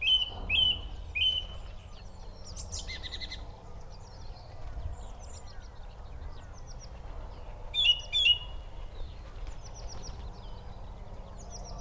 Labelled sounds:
Song Thrush (Turdus philomelos)
- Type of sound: song